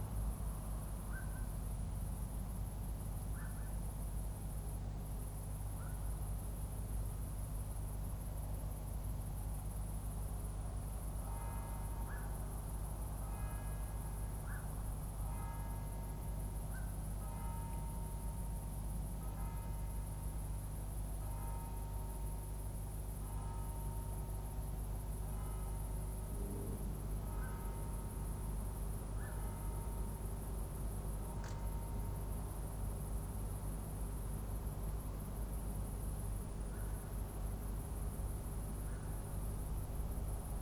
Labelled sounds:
Black-crowned Night Heron (Nycticorax nycticorax)
- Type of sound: nocturnal flight call
- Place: Précy-sous-Thil, Côte-d'Or, Bourgogne-Franche-Comté, France
- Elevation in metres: 320
- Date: 2021-09-06 23:00